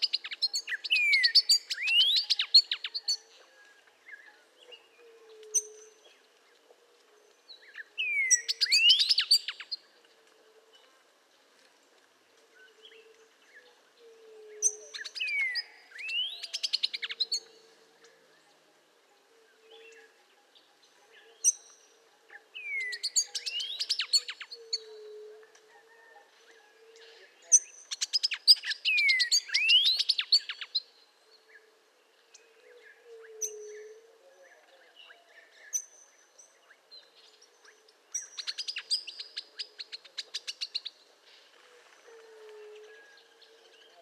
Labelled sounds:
Cinnamon-bellied Saltator (Saltator grandis)
- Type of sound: duet